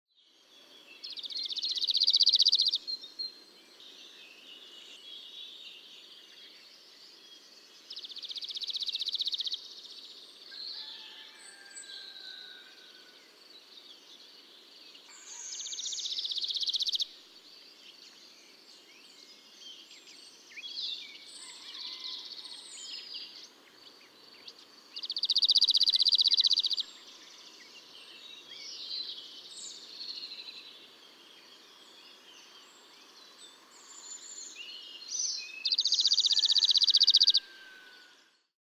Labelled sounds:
Cirl Bunting (Emberiza cirlus)
- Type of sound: song
- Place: Salir do Porto, Caldas da Rainha, Leiria, Portugal
- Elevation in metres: 80
- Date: 2018-05-08 05:45